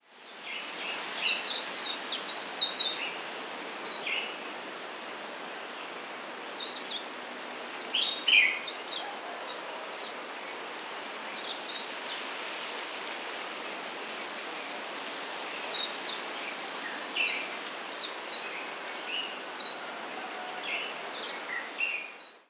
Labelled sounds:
Reunion Grey White-eye (Zosterops borbonicus)
- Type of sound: call, song
- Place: Forêt de Mare Longue, Saint-Philippe, Reunion Island, France
- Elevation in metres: 70
- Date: 2017-09-27 08:50